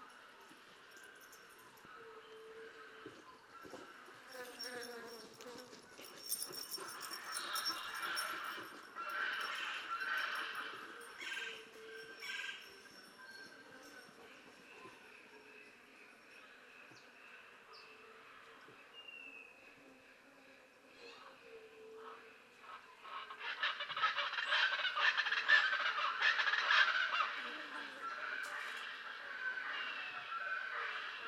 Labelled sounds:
Rufous-bellied Chachalaca (Ortalis wagleri)